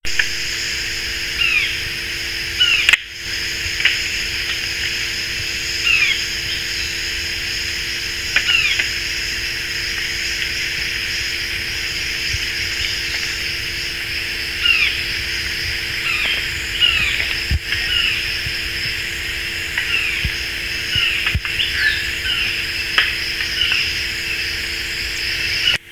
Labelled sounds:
Dusky-chested Flycatcher (Myiozetetes luteiventris)
- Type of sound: song
- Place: Kapawi Lodge, 170km SE Puyo, Pastaza Province, Ecuador
- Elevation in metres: 260
- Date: 2001-04-08 08:00